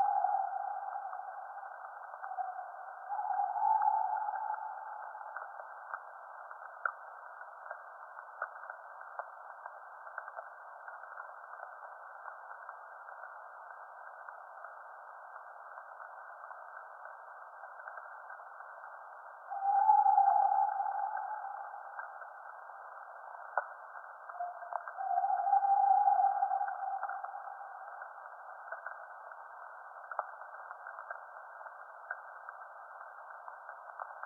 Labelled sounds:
Tawny Owl (Strix aluco)
- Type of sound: song